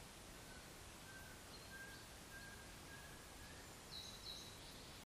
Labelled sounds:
Eurasian Pygmy Owl (Glaucidium passerinum)
- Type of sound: autumn sound
- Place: Salaš, Uherské Hradiště District, Zlín Region, Czech Republic
- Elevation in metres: 500
- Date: 2022-09-23 7:03